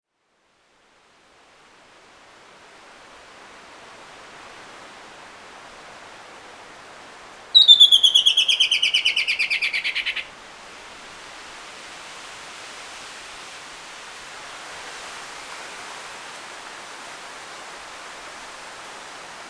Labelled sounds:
White-bellied Antbird (Myrmeciza longipes)
- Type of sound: song
- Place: Lethem, Guyana
- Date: 2010-11-20